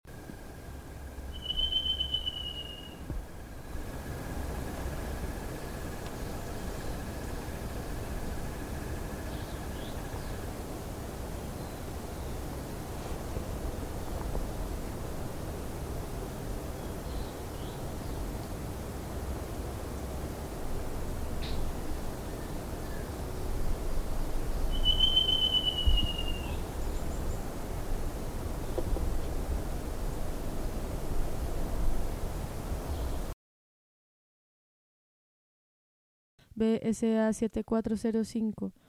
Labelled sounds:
Slaty-crowned Antpitta (Grallaricula nana)